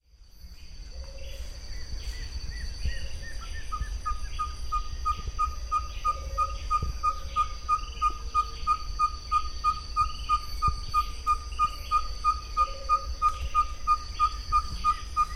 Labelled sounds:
Ferruginous Pygmy Owl (Glaucidium brasilianum)
- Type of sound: song
- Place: Fazenda Bacury, Anhembi, São Paulo, Brazil
- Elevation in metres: 550
- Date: 2013-11-13 06:00